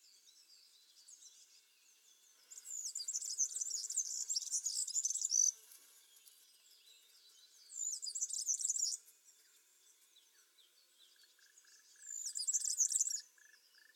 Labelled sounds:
European Serin (Serinus serinus)